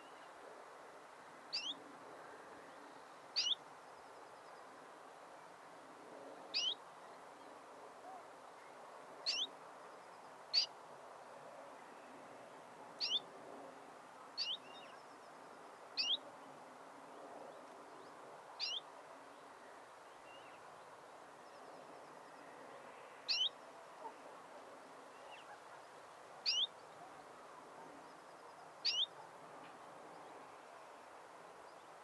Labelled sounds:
Common Chiffchaff (Phylloscopus collybita)
- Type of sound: call